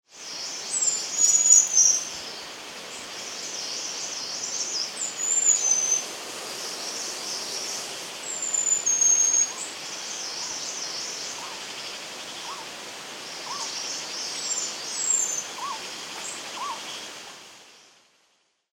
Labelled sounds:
Small Niltava (Niltava macgrigoriae)
- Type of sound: song
- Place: Baihualing, Gaoligong Shan, Yunnan, China
- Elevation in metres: 1800
- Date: 2008-05-24 14:15